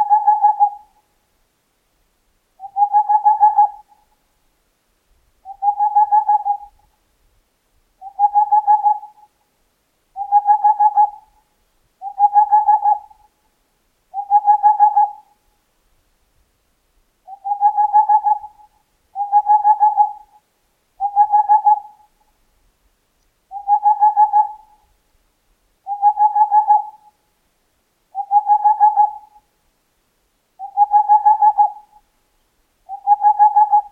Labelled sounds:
Boreal Owl (Aegolius funereus)
- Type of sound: song